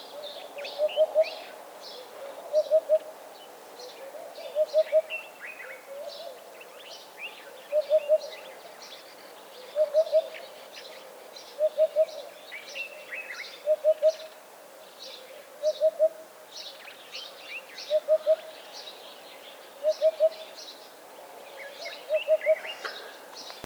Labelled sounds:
African Hoopoe (Upupa africana)
- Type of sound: song